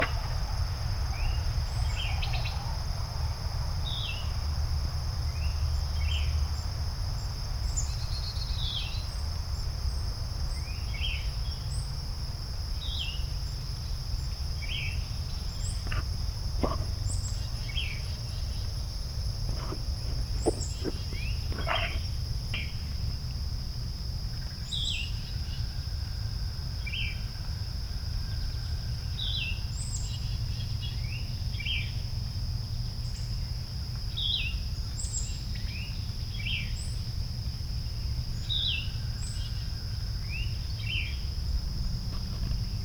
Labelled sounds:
Yellow-throated Vireo (Vireo flavifrons)
- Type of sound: call, song
- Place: Songbird Trail, Norris Dam, Anderson, Tennessee, United States
- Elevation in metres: 260
- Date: 2016-09-10 08:00